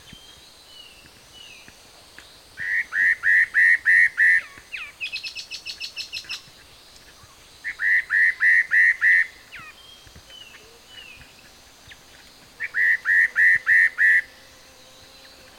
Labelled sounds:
Spot-breasted Parrotbill (Paradoxornis guttaticollis)
- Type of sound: call
- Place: Doi Lang West Slope, Doi Pha Hom Pok National Park, Fang, Chiang Mai, Thailand
- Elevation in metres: 1700
- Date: 2014-02-26 15:30
- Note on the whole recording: One in tall grasses on open evergreen slope at 1650m. Very excited after play-back